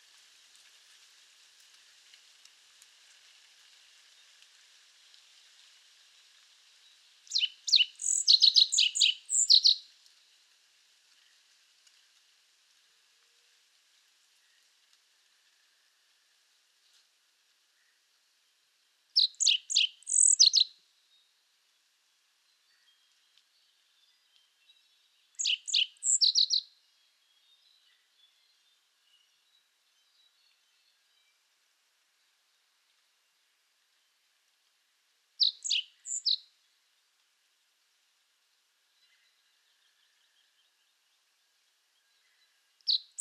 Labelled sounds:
Rusty Sparrow (Aimophila rufescens)
- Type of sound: song